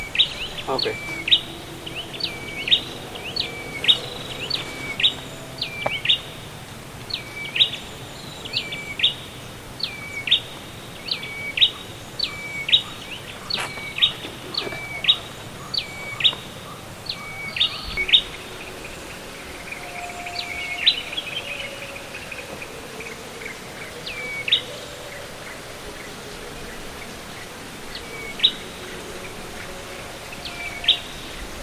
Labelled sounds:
Olive-backed Tailorbird (Orthotomus sepium)
- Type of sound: call
- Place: Cibodas Botanical Gardens, Java, Indonesia
- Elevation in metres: 1100
- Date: 2014-10-02 09:00